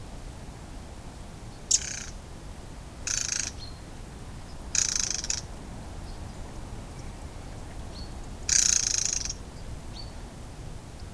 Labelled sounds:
Mistle Thrush (Turdus viscivorus)
- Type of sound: call
- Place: Ryedale District (near Helperthorpe), North Yorkshire, England, United Kingdom
- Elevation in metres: 80
- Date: 2014-11-02 07:00
- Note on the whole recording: Mistle thrush call ... not filtered ... open lavalier mics fixed to bush ... birds protecting 'their tree' from all comers